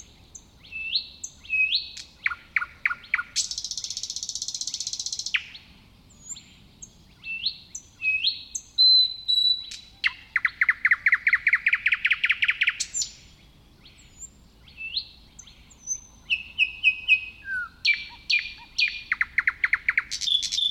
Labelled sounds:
Thrush Nightingale (Luscinia luscinia)
- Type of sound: song